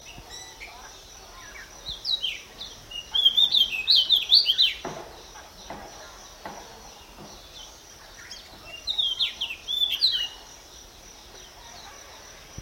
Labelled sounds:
Pied Bush Chat (Saxicola caprata)
- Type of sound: Song
- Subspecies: pyrrhonotus
- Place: Indonesia Wonreli, Kisar Island, Banda Sea, Indonesia
- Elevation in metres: 80
- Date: 2010-11-16 18:00